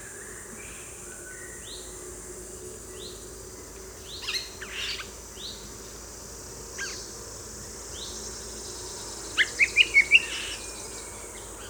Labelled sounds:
Malabar Woodshrike (Tephrodornis sylvicola)
- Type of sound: call